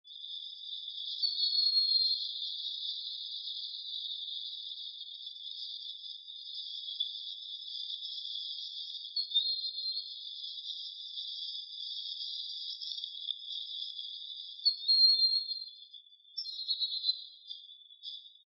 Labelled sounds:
Broad-winged Hawk (Buteo platypterus)
- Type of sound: call, flight call
- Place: Forth Hood, Texas, United States
- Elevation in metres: 280
- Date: 2010-05-23 12:00